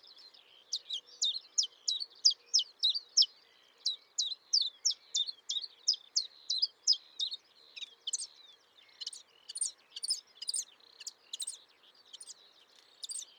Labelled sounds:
Common Chiffchaff (Phylloscopus collybita)